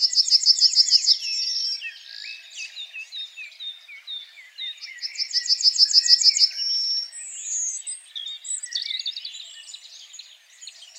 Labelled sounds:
Yellowhammer (Emberiza citrinella)
- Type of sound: song